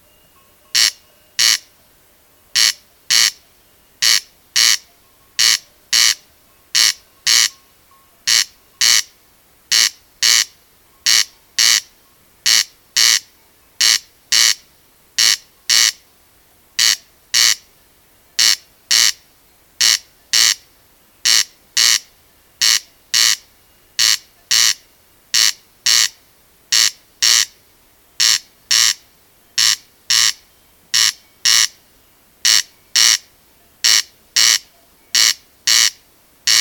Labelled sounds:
Corn Crake (Crex crex)
- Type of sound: song